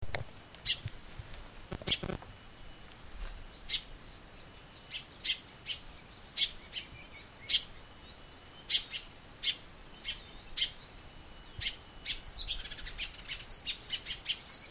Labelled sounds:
Flame-rumped Tanager (Ramphocelus flammigerus)
- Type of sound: call, song
- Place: Reserva La Romera, Sabaneta, Antioquia, Colombia
- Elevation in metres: 1800
- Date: 2015-10-18 06:22